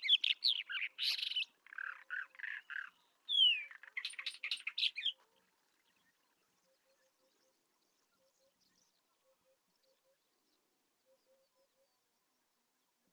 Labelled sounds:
Isabelline Wheatear (Oenanthe isabellina)
- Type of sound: song